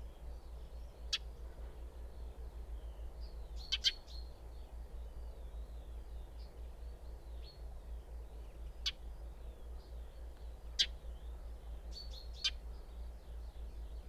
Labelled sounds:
Eurasian Tree Sparrow (Passer montanus)
- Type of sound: call